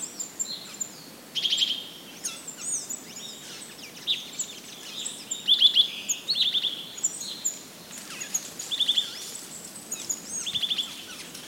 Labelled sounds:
Thick-billed Euphonia (Euphonia laniirostris)